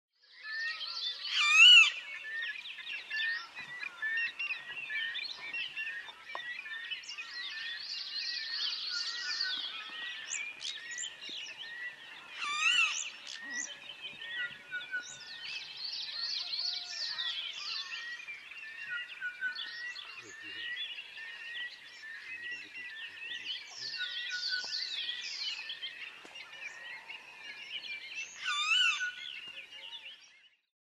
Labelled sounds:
Golden-tailed Woodpecker (Campethera abingoni)
- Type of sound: call
- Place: Ladysmith area, Kwazulu-Natal, South Africa
- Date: 2014-10-27 07:00